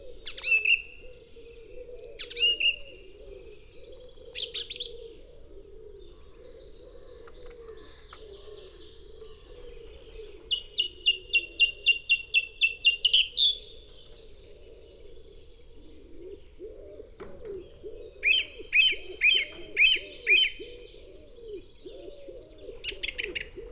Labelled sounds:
Song Thrush (Turdus philomelos)